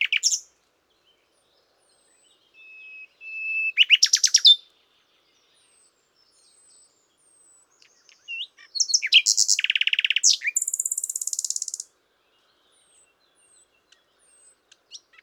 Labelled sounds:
Common Nightingale (Luscinia megarhynchos)
- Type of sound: song